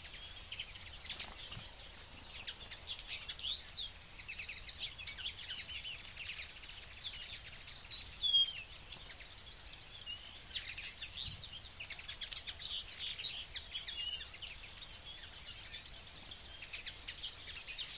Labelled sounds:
Common Linnet (Linaria cannabina)